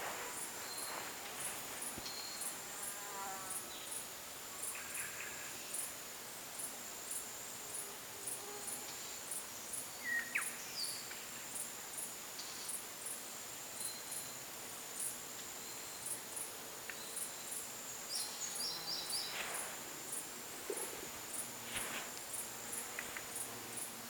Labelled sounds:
Red-breasted Flycatcher (Ficedula parva)
- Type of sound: song